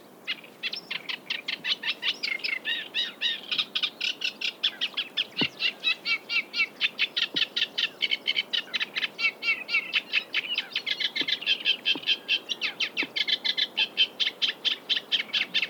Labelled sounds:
Eurasian Reed Warbler (Acrocephalus scirpaceus)
- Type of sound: song